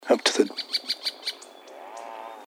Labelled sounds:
Dot-fronted Woodpecker (Veniliornis frontalis)
- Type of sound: song
- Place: Florida, Santa Cruz, Bolivia
- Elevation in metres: 1800
- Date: 2016-09-07 16:00
- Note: Song in response to playback (with me talking over the very start) from a bird perched about 5-7m up in deciduous woodland around cattle corral